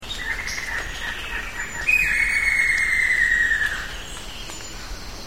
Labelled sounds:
Buff-throated Woodcreeper (Xiphorhynchus guttatus)
- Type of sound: call
- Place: Andrew's Camp, Noel Kempff Mercado NP, Santa Cruz, Bolivia
- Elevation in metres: 200
- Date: 1994-03-06 9:00
- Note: In muddy and open forest